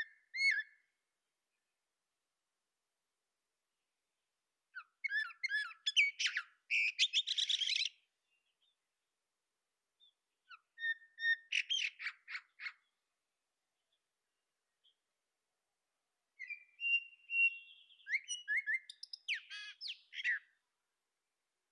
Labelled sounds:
Chinese Blackbird (Turdus mandarinus)
- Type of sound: song